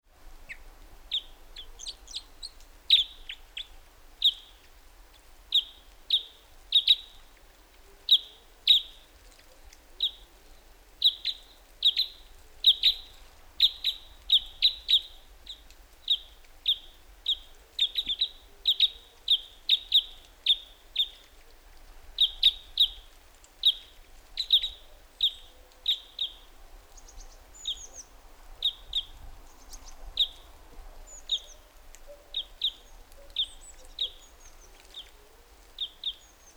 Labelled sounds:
Red Crossbill (Loxia curvirostra)
- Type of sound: call, flight call
- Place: Gmina Lipowiec Kościelny, mławski, mazowieckie, Poland
- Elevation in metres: 170
- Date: 2017-01-19 10:30
- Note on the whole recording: Flight call of type X. The call of one individual is very ringing and resonant, just like Parrot Crossbill. In the larch woods